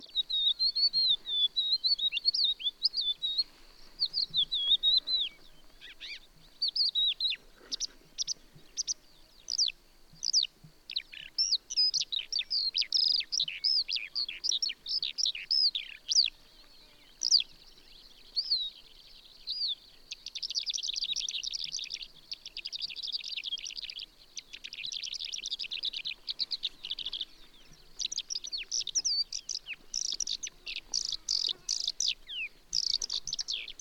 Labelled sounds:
Mediterranean Short-toed Lark (Alaudala rufescens)
- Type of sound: call, song
- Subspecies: apetzii
- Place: Campo de Belchite (near Belchite), Zaragoza, Aragón, Spain
- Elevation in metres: 260
- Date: 1999-04-20 20:30
- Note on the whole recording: Acoustic ID by Per Alström